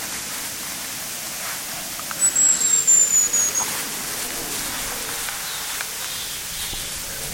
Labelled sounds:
Hazel Grouse (Tetrastes bonasia)
- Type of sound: call
- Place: Ligga NR, Jokkmokk, Norrbottens län, Sweden
- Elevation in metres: 300
- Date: 2017-04-03 09:30
- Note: SNR 10dB(ISO/ITU)